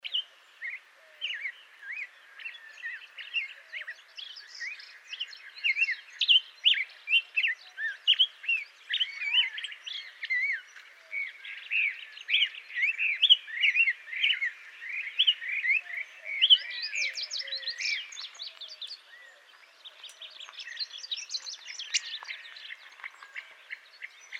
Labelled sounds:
Black-headed Grosbeak (Pheucticus melanocephalus)
- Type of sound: song
- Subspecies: melanocephalus
- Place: Portal, Arizona, United States
- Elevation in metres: 1400
- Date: 2015-05-06 05:29
- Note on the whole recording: adult male (2+ years old) singing from inside small Arizona Walnut in mesquite scrub; singing rather slow, long, conversational songs at low to medium volume (this is early in the day for this species to be singing), then more typically